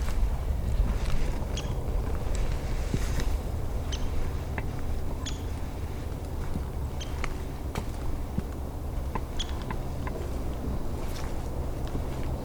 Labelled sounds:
Downy Woodpecker (Dryobates pubescens)
- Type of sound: call
- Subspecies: pubescens
- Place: Crow Valley, Weld County, Colorado, United States
- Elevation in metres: 1500
- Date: 2017-11-29 12:00